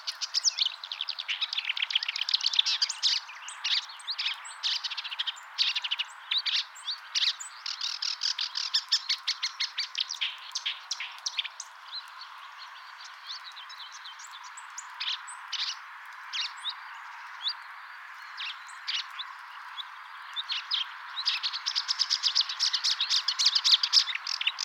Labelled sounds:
Marsh Warbler (Acrocephalus palustris)
- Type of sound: song